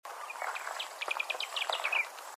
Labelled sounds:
Moustached Grass Warbler (Melocichla mentalis)
- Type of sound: song
- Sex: male
- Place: Lake Mburo National Park, Uganda
- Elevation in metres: 1300
- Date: 2013-07-02 10:30